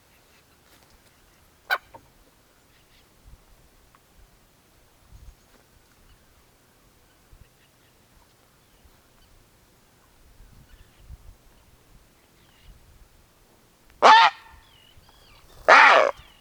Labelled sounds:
Black-headed Gull (Chroicocephalus ridibundus)